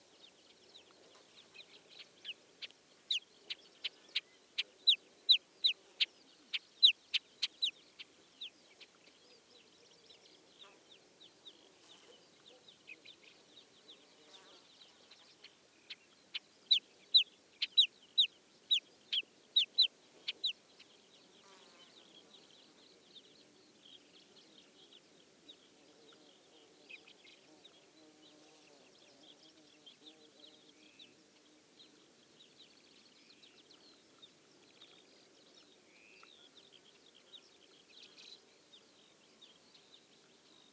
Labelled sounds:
Isabelline Wheatear (Oenanthe isabellina)
- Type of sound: alarm call, call, flight call, song
- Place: Selenga river delta, Buryatiya Republits, Russian Federation
- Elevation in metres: 460
- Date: 2019-06-23 05:00